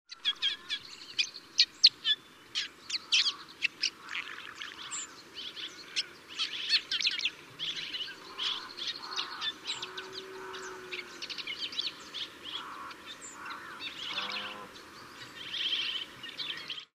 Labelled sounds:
Banded Martin (Neophedina cincta)
- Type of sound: song
- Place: Dullstroom area, Mpumalanga, South Africa
- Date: 2013-02-15 06:00